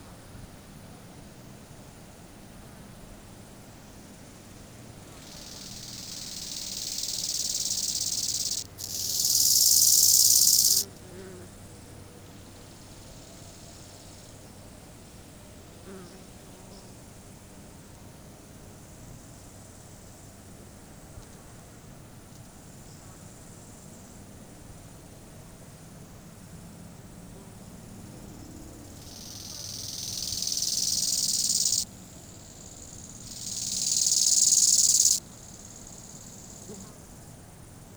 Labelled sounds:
Chorthippus biguttulus
- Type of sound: calling song